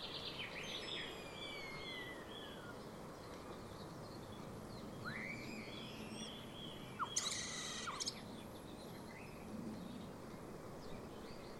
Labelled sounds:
Common Starling (Sturnus vulgaris)
- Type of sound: song